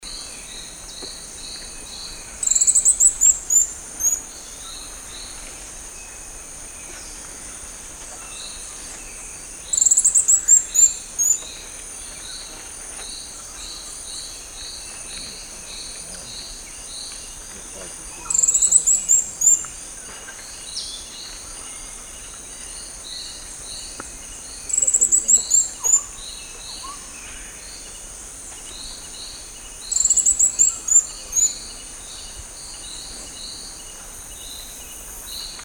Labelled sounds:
Olivaceous Piculet (Picumnus olivaceus)
- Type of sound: call
- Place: Yaviza, Darien, Panama
- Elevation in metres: 20
- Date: 2012-11-13 10:00